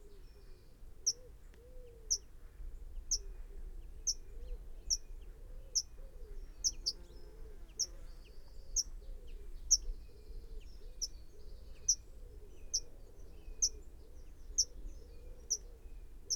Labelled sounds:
Yellowhammer (Emberiza citrinella)
- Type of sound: call